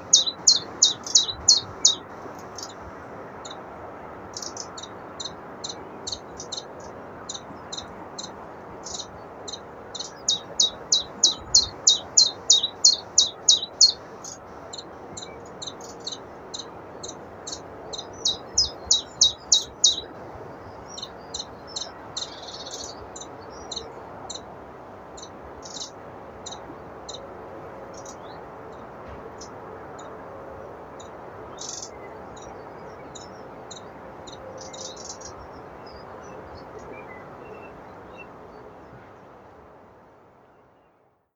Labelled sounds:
Common Chiffchaff (Phylloscopus collybita)
- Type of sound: song